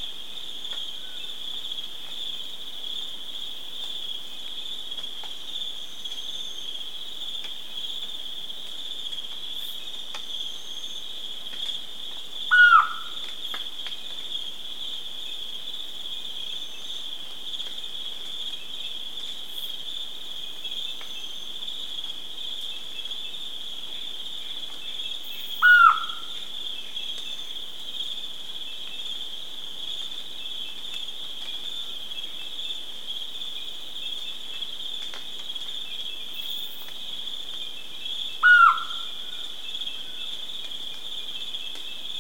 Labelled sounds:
Sao Tome Scops Owl (Otus hartlaubi)